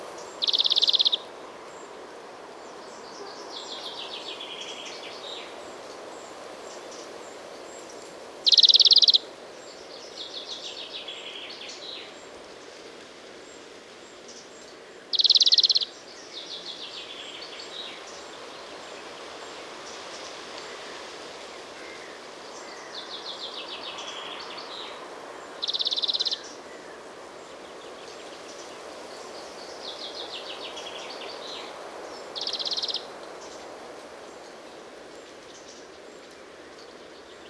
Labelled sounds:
Eastern Bonelli's Warbler (Phylloscopus orientalis)
- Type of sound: song
- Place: Lesvos, Mount Rondi, Lafonias, Greece
- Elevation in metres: 380
- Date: 2016-05-25 11:00
- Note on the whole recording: Singing in pine forest on the norhern slopes of Mount Rondi